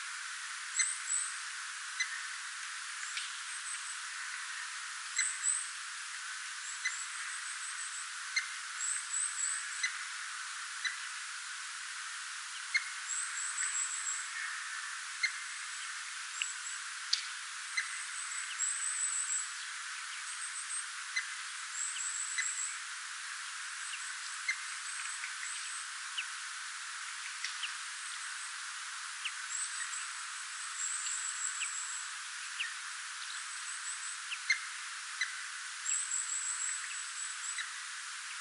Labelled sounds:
Grey-headed Woodpecker (Picus canus)
- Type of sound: call